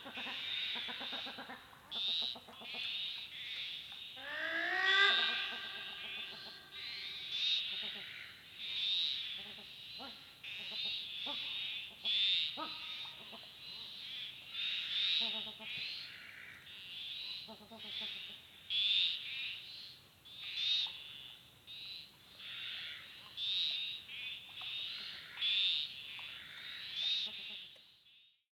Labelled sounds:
Maned Duck (Chenonetta jubata)